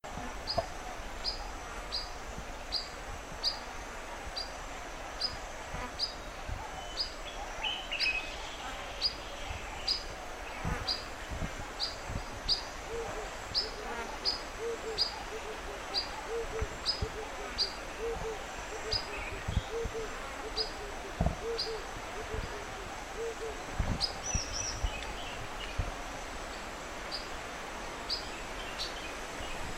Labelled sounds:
European Pied Flycatcher (Ficedula hypoleuca)
- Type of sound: call
- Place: Mole National Park, Ghana
- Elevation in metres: 460
- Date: 2013-09-22 09:40